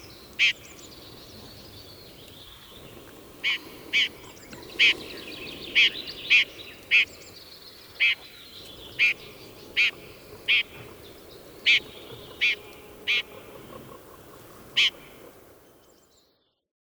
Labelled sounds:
Red-backed Shrike (Lanius collurio)